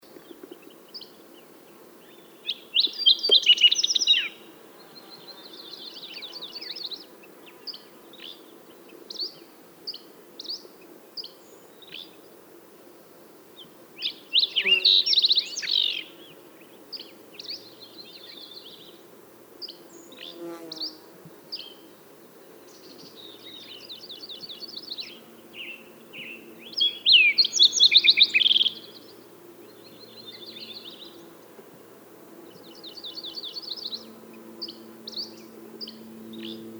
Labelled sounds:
Thick-billed Fox Sparrow (Passerella megarhyncha)
- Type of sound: song
- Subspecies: brevicauda
- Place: Elk Creek, Glenn County, California, United States
- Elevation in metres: 1700
- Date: 2020-06-19 07:24